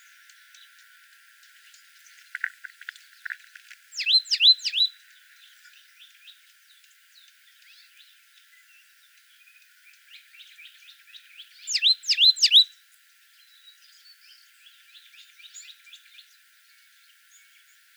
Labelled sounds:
Canyon Towhee (Melozone fusca)
- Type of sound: song